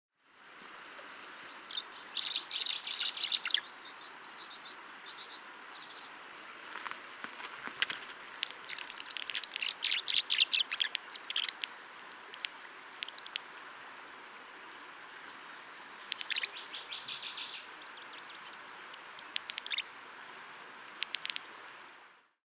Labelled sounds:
Tree Swallow (Tachycineta bicolor)
- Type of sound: song
- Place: Teller road, Nome, Alaska, United States
- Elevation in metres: 10
- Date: 2016-06-01 07:00